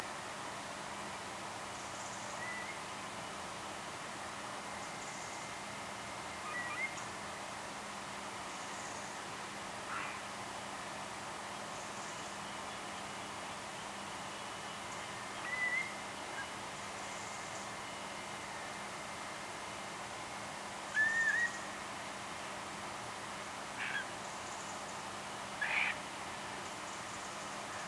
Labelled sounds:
Eurasian Curlew (Numenius arquata)
- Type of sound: nocturnal flight call
- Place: Skanörs södra stadspark, Vellinge Municipality, Skåne län, Sweden
- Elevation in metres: 0
- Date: 2021-04-17 03:24
- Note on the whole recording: including so called husky chatter